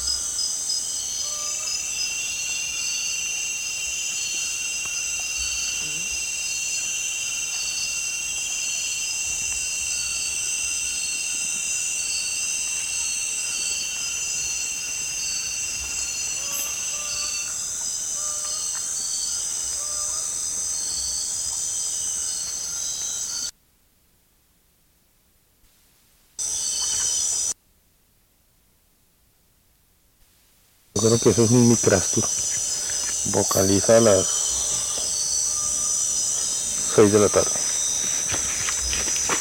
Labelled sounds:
Slaty-backed Forest Falcon (Micrastur mirandollei)
- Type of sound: song